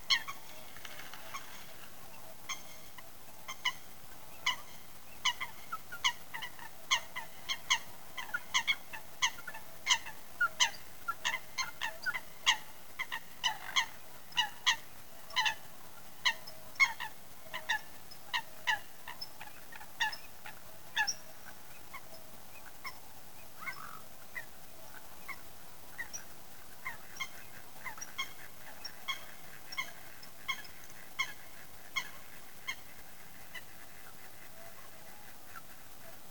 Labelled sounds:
Eurasian Coot (Fulica atra)
- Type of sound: call